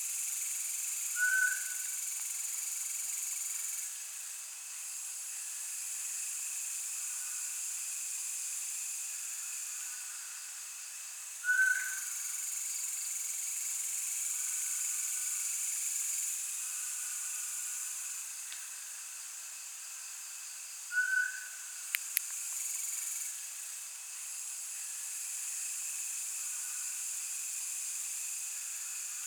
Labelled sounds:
Sulawesi Scops Owl (Otus manadensis)
- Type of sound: call